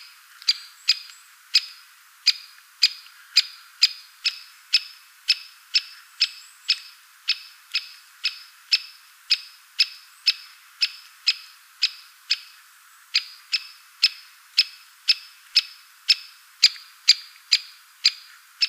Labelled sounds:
Great Spotted Woodpecker (Dendrocopos major)
- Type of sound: call